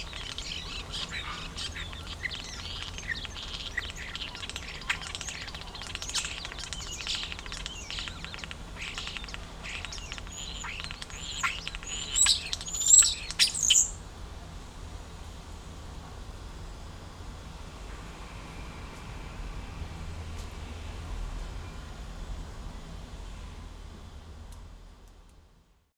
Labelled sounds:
Common Starling (Sturnus vulgaris)